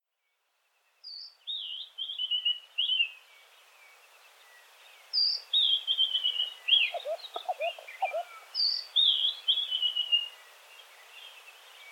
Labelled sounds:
White-browed Scrub Robin (Cercotrichas leucophrys)
- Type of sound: song
- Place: City of Matlosana, Southern DC, North West, South Africa
- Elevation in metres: 1400
- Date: 2019-12-16 04:30
- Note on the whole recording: Calling from thick bush against koppie